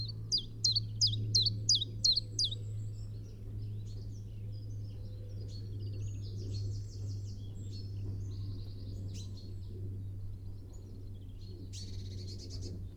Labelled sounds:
Common Chiffchaff (Phylloscopus collybita)
- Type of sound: song
- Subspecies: collybita
- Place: Ryedale District (near West Lutton), North Yorkshire, England, United Kingdom
- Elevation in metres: 100
- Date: 2018-04-07 07:24